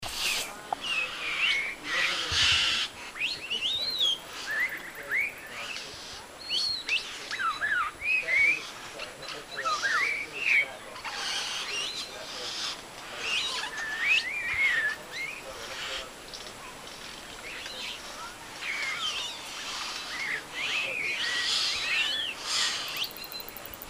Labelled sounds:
Fawn-breasted Bowerbird (Chlamydera cerviniventris)
- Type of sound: song?
- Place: Pacific Adventist University campus, nr Port Moresby, Papua New Guinea
- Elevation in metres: 100
- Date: 1982-07-21 17:00
- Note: near the bower. Several birds present